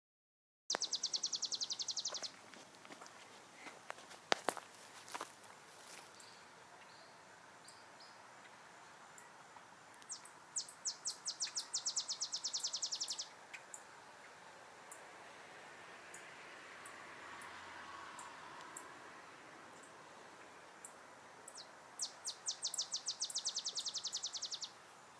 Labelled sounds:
Olive Sparrow (Arremonops rufivirgatus)
- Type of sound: call, song
- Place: Guadalupe, Guadalupe, Nuevo León, Mexico
- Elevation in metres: 480
- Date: 2017-07-23 08:30